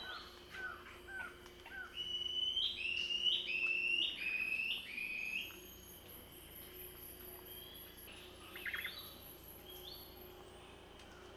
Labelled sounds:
White-throated Antbird (Oneillornis salvini)
- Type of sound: song